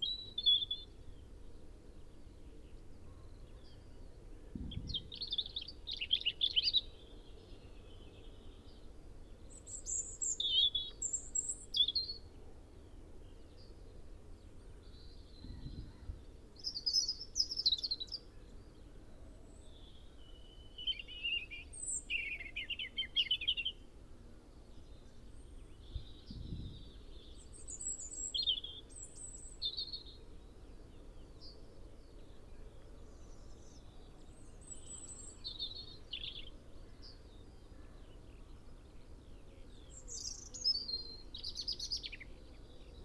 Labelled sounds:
European Robin (Erithacus rubecula)
- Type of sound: song